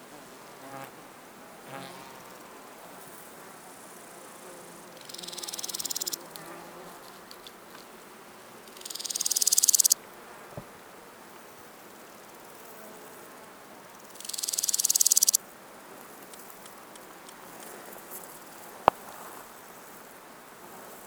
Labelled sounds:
Chorthippus apicalis
- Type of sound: calling song